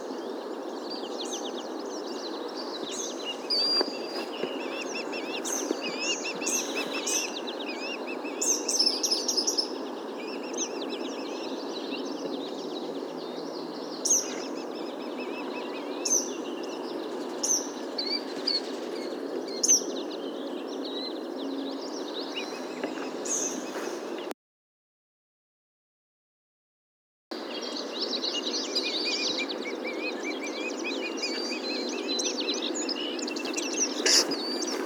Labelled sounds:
Western Osprey (Pandion haliaetus)